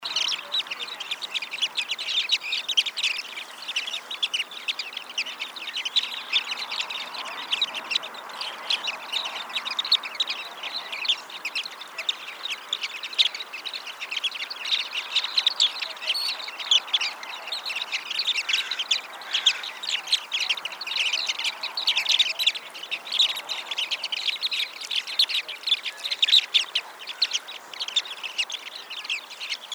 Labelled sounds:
Western Sandpiper (Calidris mauri)
- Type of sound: call
- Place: Mud Bay, Homer, Alaska, United States
- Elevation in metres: 0
- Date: 2014-05-10 11:06
- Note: Foraging in mudflats during high tide, with about 200 individuals within the range of the microphone. The group was about 6 meters distant. Mixed in (at about 1:100 ratio) were Dunlin. Northwestern Crow at 0:18